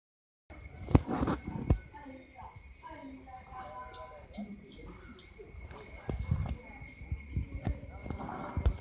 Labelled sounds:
Pale-billed Flowerpecker (Dicaeum erythrorhynchos)
- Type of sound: call
- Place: Mallapuzhassery, Pathanamthitta, Kerala, India
- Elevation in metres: 10
- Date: 2017-10-02 09:00
- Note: A bird calling as it was foraging on a jack fruit tree